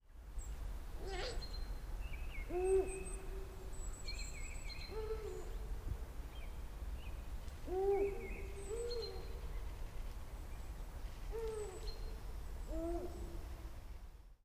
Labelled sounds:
Eurasian Eagle-Owl (Bubo bubo)
- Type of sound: call, duet, subsong
- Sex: female, male
- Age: adult
- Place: Steinburg (near Oelixdorf), Schleswig-Holstein, Germany
- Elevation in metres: 40
- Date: 2022-03-08 18:00
- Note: Male and female (higher)